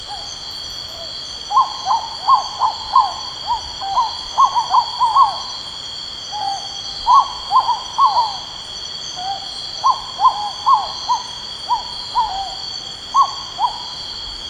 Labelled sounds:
Luzon Hawk-Owl (Ninox philippensis)
- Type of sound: song
- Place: Subic Bay, Morong, Bataan, Central Luzon, Philippines
- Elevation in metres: 100
- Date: 2013-02-27 20:38